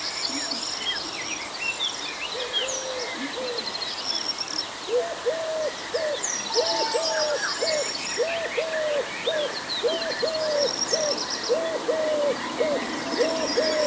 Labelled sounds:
Eurasian Collared Dove (Streptopelia decaocto)